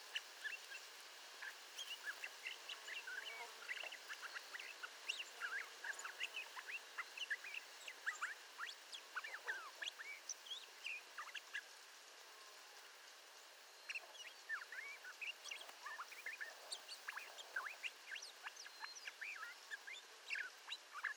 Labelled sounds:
Curve-billed Thrasher (Toxostoma curvirostre)
- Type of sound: whisper song